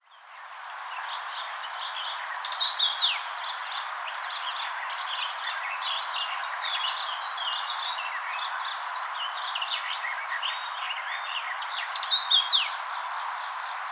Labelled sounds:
Common Rosefinch (Carpodacus erythrinus)
- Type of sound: song
- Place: Gålö, Stockholm County, Sweden
- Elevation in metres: 10
- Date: 2019-05-30 10:30